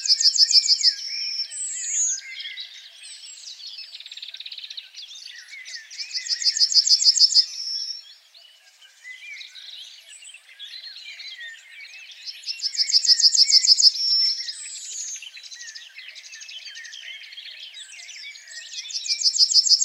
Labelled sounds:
Yellowhammer (Emberiza citrinella)
- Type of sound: song